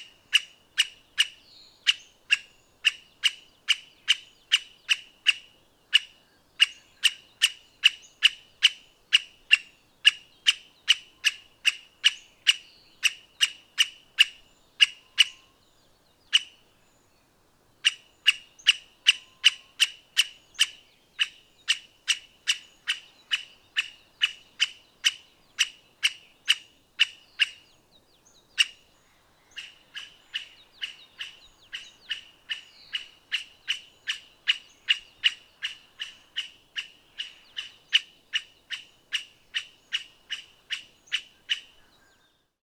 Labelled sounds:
Himalayan Woodpecker (Dendrocopos himalayensis)